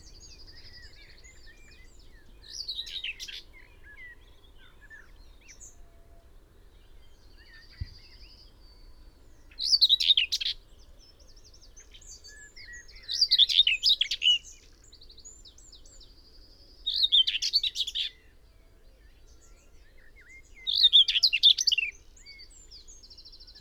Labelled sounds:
Common Whitethroat (Curruca communis)
- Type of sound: song
- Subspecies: communis
- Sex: male
- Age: adult
- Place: Ryedale District (near West Lutton), North Yorkshire, England, United Kingdom
- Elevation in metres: 110
- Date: 2022-05-20 08:07